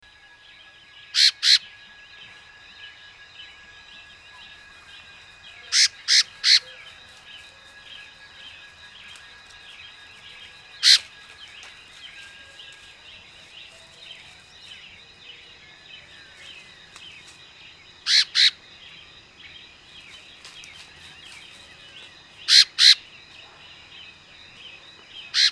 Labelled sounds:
Pale-breasted Thrush (Turdus leucomelas)
- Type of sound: call
- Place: Quebrada Mishquiyacu, Moyobamba, San Martin, Peru
- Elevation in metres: 1100
- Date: 2012-10-23 17:45
- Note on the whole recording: natural vocalization; calls from a bird perched on an electrical wire over my head, at the edge of a partially cleared area adjacent to foothill forest